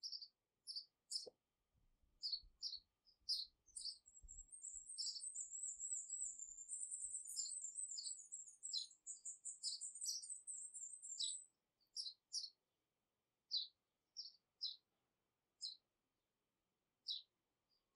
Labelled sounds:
Western Spindalis (Spindalis zena)
- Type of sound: song